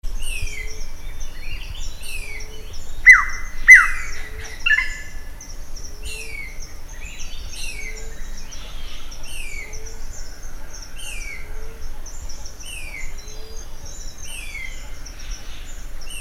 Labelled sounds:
Greater Racket-tailed Drongo (Dicrurus paradiseus)
- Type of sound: call
- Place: Seima Biodiversity Conservation Area - trails behind HQ, Cambodia
- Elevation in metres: 160
- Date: 2012-03-18 07:00
- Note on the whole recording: Not seen [This cut consists of two shorter cuts pasted together]